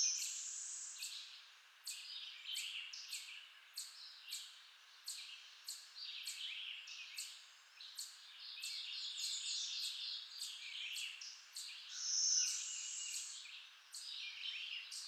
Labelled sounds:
Blue-winged Warbler (Vermivora cyanoptera)
- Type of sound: song